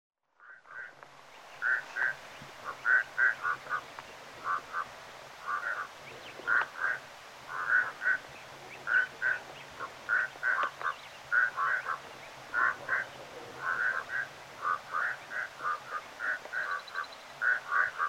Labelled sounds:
Karoo Korhaan (Eupodotis vigorsii)
- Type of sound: song
- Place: P2250, Tangua, Western Cape, South Africa
- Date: 2017-09-19 07:00